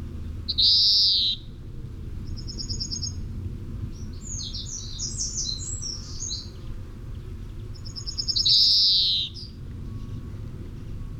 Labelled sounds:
European Greenfinch (Chloris chloris)
- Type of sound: call